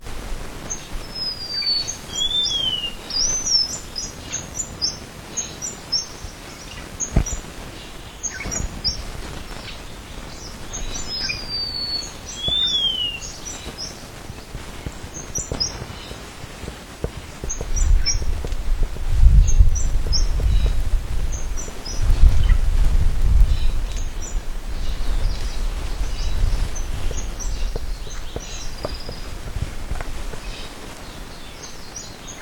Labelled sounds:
Boulder Chat (Pinarornis plumosus)
- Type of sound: song
- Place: Mwenezi, Masvingo, Zimbabwe
- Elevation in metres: 550
- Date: 2011-02-28 10:00